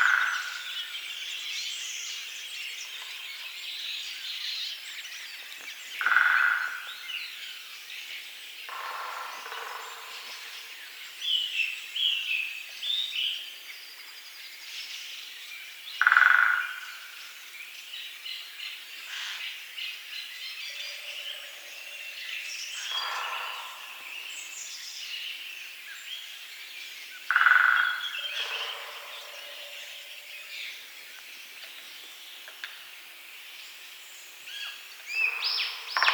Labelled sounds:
Great Spotted Woodpecker (Dendrocopos major)